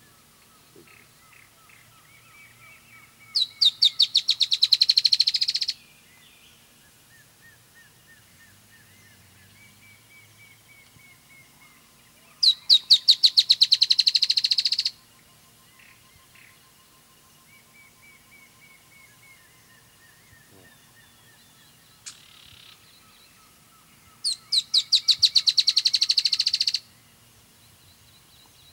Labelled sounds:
Dusky-tailed Antbird (Drymophila malura)